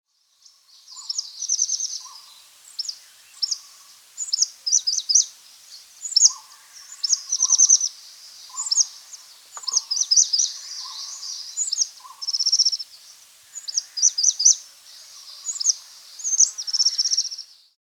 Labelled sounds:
Yellow-bellied Fantail (Chelidorhynx hypoxanthus)
- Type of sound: song
- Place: Doi Inthanon, Thailand
- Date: 1997-02-25